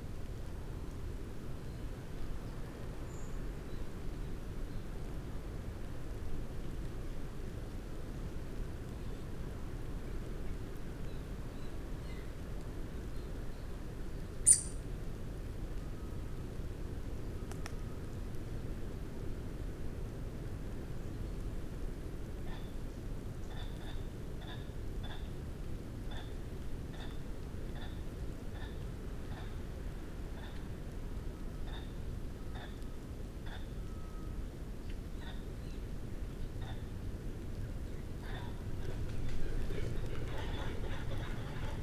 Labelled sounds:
Common Pheasant (Phasianus colchicus)